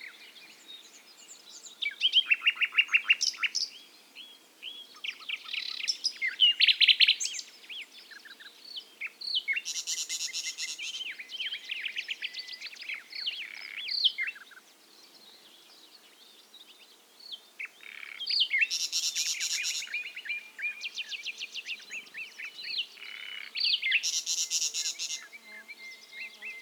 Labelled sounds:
Common Nightingale (Luscinia megarhynchos)
- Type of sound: song